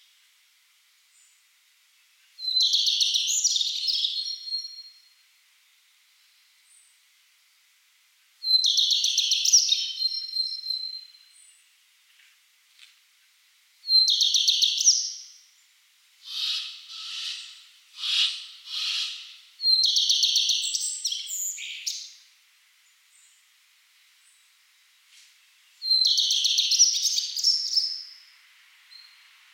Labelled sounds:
Common Redstart (Phoenicurus phoenicurus)
- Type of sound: song